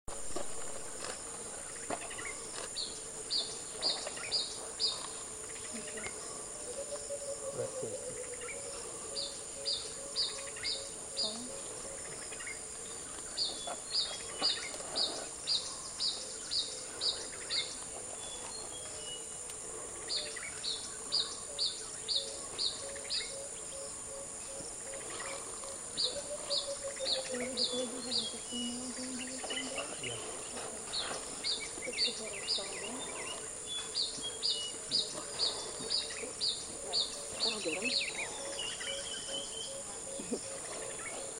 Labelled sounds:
Red-faced Cisticola (Cisticola erythrops)
- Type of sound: call
- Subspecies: erythrops
- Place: Abrafo Forest, Ghana
- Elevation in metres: 170
- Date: 2015-03-27 09:00
- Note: Just a single bird rather than the usual noisy small group